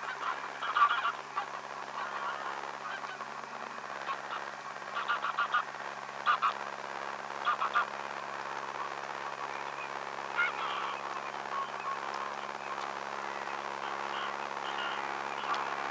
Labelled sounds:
Tundra Bean Goose (Anser serrirostris)